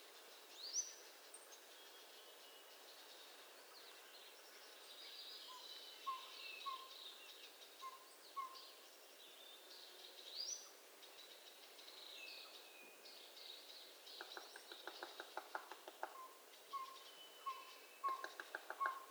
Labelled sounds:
Mountain Pygmy Owl (Glaucidium gnoma)
- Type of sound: call